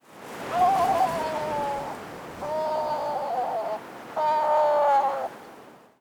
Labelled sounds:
Zino's Petrel (Pterodroma madeira)
- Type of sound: call
- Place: Pico do Arieiro, Madeira, Portugal
- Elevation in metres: 1700
- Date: 2016-05-03 22:35